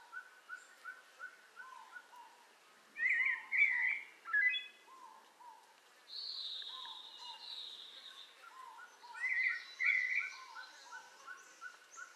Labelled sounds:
Rufous-backed Thrush (Turdus rufopalliatus)
- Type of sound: song